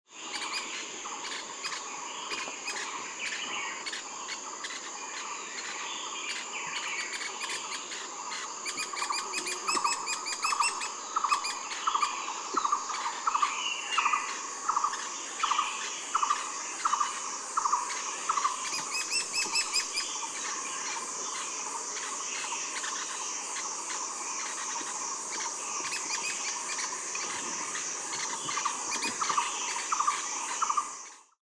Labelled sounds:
Grey-capped Pygmy Woodpecker (Yungipicus canicapillus)
- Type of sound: call
- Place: Manas National Park, Assam, India
- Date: 2018-04-08 16:00
- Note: Interaction calls